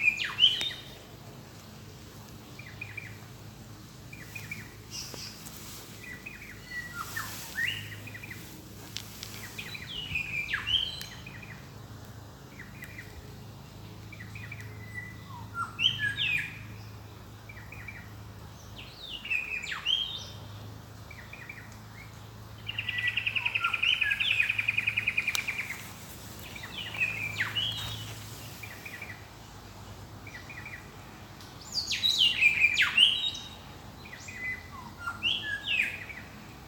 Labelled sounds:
Grey Shrikethrush (Colluricincla harmonica)
- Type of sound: song